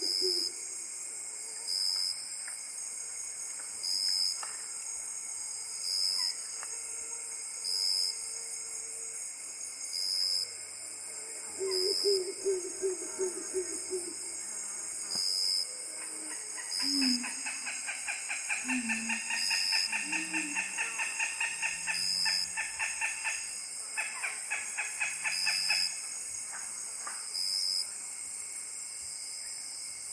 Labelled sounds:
Invisible Rail (Habroptila wallacii)
- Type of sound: alarm call